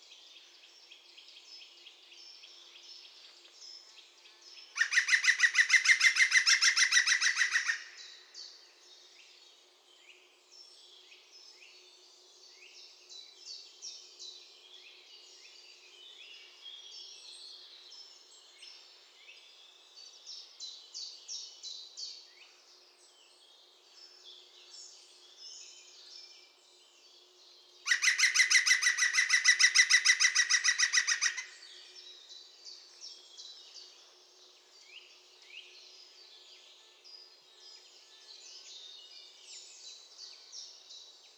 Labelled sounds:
European Green Woodpecker (Picus viridis)
- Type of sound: song